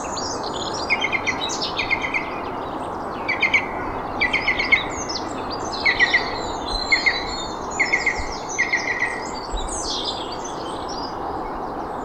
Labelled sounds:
European Green Woodpecker (Picus viridis)
- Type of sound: flight call
- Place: Norwich, Norfolk, England, United Kingdom
- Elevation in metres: 10
- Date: 2017-04-08 07:00